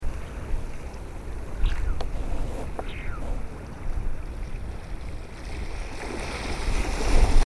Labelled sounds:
Chubut Steamer Duck (Tachyeres leucocephalus)
- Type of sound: alarm call
- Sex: male
- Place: Bahia Bustamante, Garayalde, Chubut, Argentina
- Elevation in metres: 0
- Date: 2010-10-24